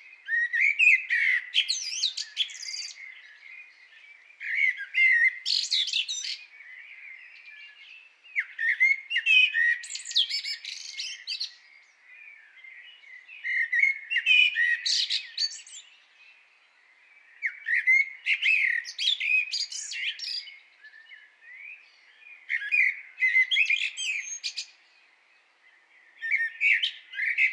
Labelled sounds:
Common Blackbird (Turdus merula)
- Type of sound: song